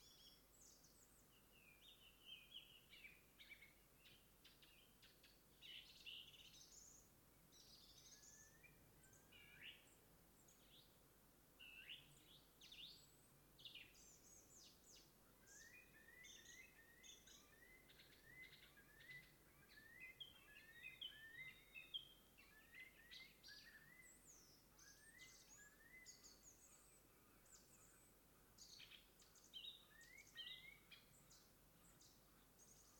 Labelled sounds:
Song Thrush (Turdus philomelos)